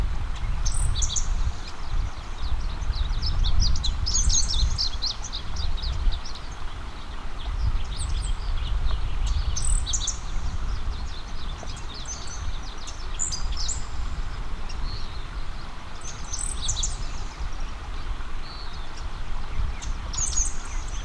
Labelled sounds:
Five-striped Sparrow (Amphispizopsis quinquestriata)
- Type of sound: song
- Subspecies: septentrionalis
- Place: Box Canyon Rd. (Forest Rd. 62), Coronado National Forest, Pima County, Arizona, United States
- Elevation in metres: 1400
- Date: 2018-08-16 06:30